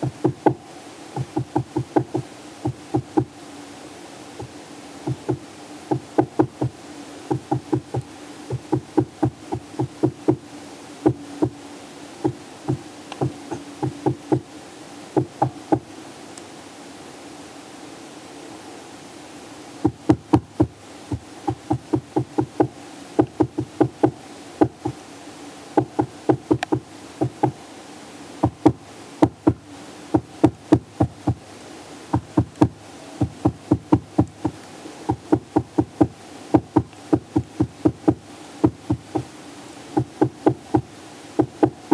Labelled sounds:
Black Woodpecker (Dryocopus martius)
- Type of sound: drumming